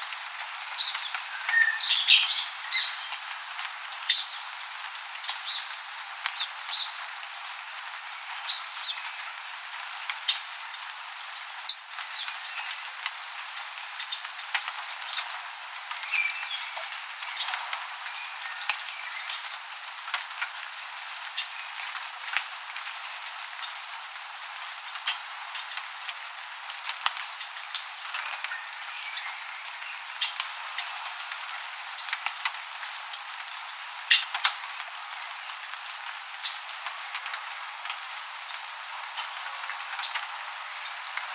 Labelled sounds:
Common Blackbird (Turdus merula)
- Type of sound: song